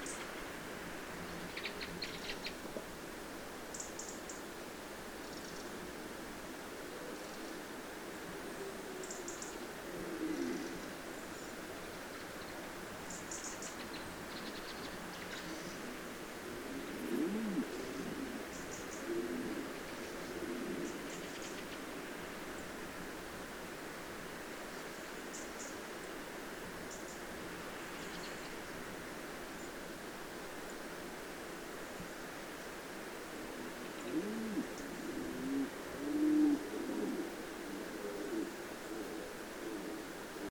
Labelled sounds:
Ring Ouzel (Turdus torquatus)
- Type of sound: call